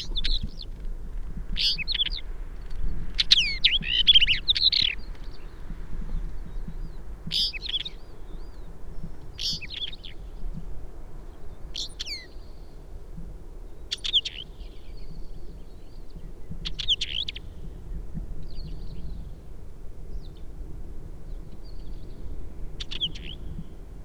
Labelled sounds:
Northern Wheatear (Oenanthe oenanthe)
- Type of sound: song
- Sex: male
- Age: adult
- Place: Arrondissement de Gap (near Gap), Hautes-Alpes, Provence-Alpes-Côte d'Azur, France
- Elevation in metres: 1800
- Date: 2023-03-24 11:00